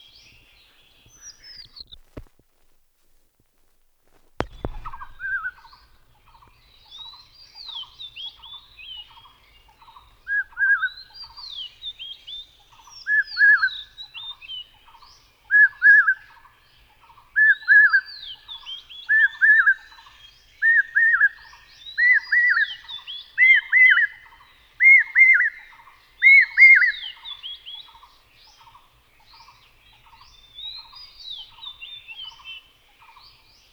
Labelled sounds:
Large Hawk-Cuckoo (Hierococcyx sparverioides)
- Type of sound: song